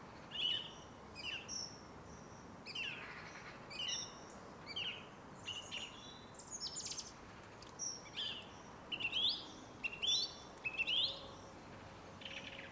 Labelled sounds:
Song Thrush (Turdus philomelos)